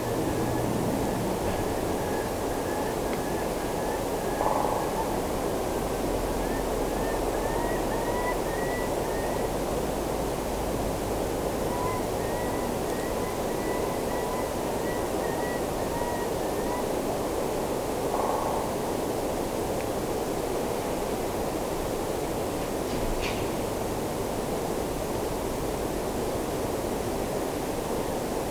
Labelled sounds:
Gyrfalcon (Falco rusticolus)
- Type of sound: song